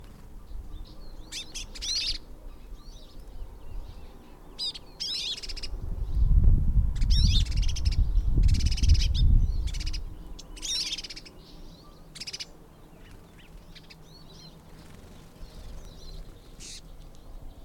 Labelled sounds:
Rock Sparrow (Petronia petronia)
- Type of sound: call
- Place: Monte Albo, Nuoro, Sardinia, Italy
- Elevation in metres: 850
- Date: 2011-05-12 8:00